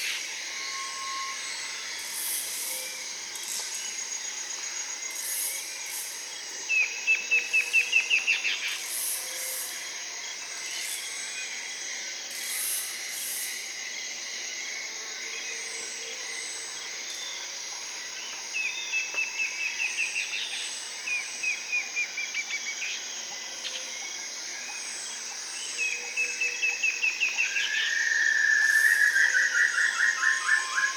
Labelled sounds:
Spix's Warbling Antbird (Hypocnemis striata)
- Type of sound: song